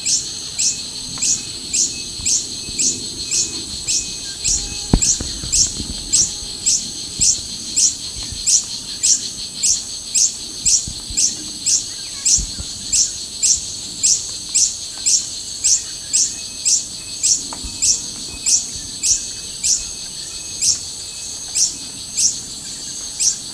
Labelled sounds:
Long-billed Hermit (Phaethornis longirostris)
- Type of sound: song